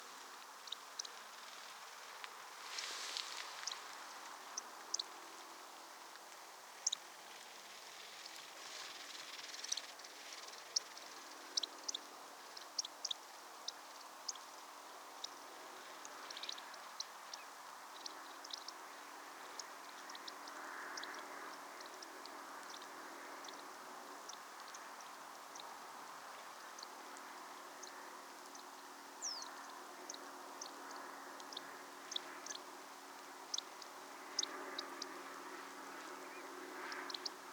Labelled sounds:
Yellowhammer (Emberiza citrinella)
- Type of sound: flight call
- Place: Corbreuse, Essonne, Île-de-France, France
- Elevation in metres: 150
- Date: 2020-01-18 09:00